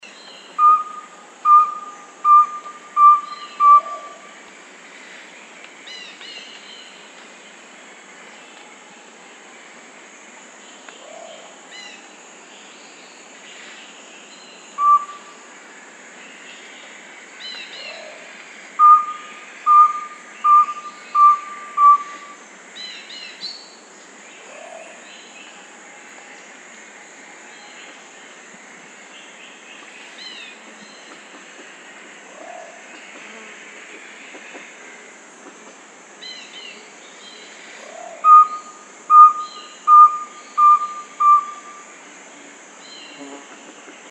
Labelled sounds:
Rusty-belted Tapaculo (Liosceles thoracicus)
- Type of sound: song
- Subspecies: erithacus
- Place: Gareno Lodge, 80km east of Tena, Napo, Ecuador
- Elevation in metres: 380
- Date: 2007-01-20 11:07
- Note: Response to whistled imitation of its song